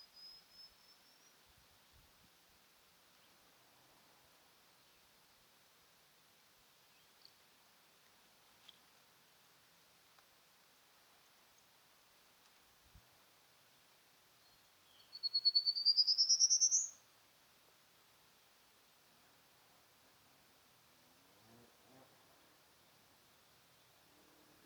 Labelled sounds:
Prairie Warbler (Setophaga discolor)
- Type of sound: song